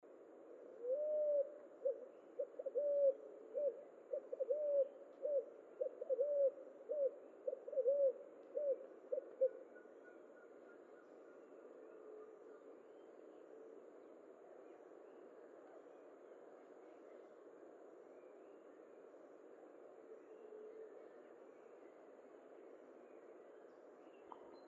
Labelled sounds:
Red-billed Pigeon (Patagioenas flavirostris)
- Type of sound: song
- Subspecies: flavirostris
- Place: Paval, Chiapas, Mexico
- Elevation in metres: 500
- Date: 2015-03-28 17:42